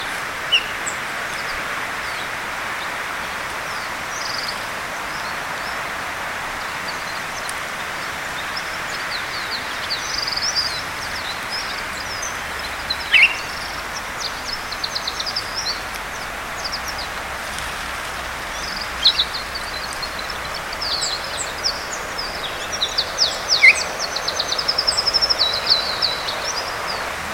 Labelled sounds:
Tenerife Blue Chaffinch (Fringilla teydea)
- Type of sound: call
- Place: Chiniero, Santa Cruz de Tenerife, Canarias, Spain
- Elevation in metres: 1400
- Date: 2018-11-24 13:00